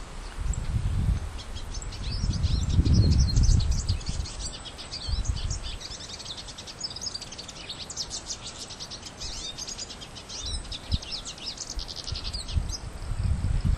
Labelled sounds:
Hooded Siskin (Spinus magellanicus)
- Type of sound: song